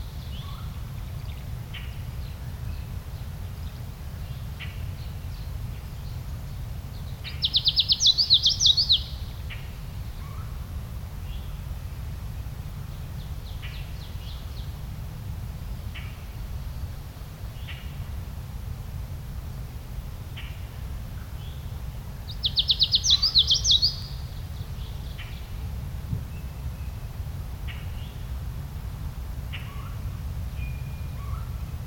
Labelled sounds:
Common Yellowthroat (Geothlypis trichas)